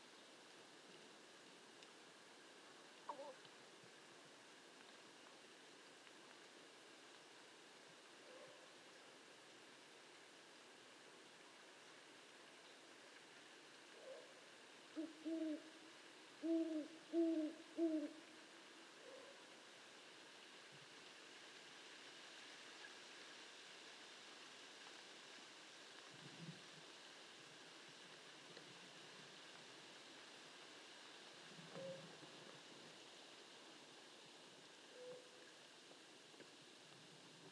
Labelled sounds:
Great Horned Owl (Bubo virginianus)